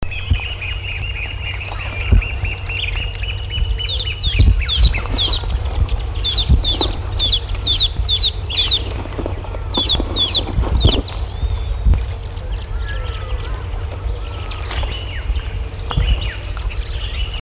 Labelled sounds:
Rufous Flycatcher (Myiarchus semirufus)
- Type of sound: response to playback
- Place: Bosque de Pómac, north of Chiclayo, Lambayeque, Peru
- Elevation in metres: 75
- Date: 2008-06-29 08:32